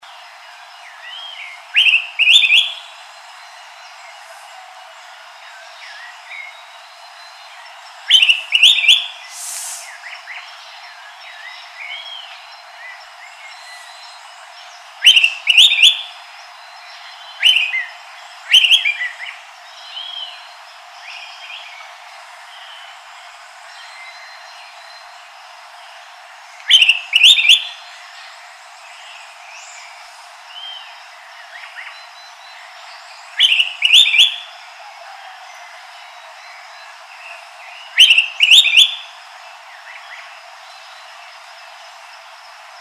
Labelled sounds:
Araripe Manakin (Antilophia bokermanni)
- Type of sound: song
- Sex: male
- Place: Arajara Park, Crato, Ceará, Brazil
- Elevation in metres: 950
- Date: 2012-12-01 08:30